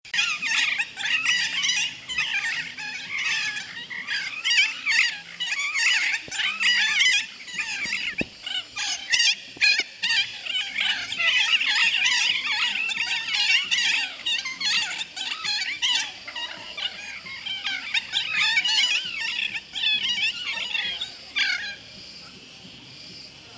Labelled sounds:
Blue-winged Macaw (Primolius maracana)
- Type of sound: call, song
- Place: Viçosa, Minas Gerais, Brazil
- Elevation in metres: 800
- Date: 2013-04-06 11:30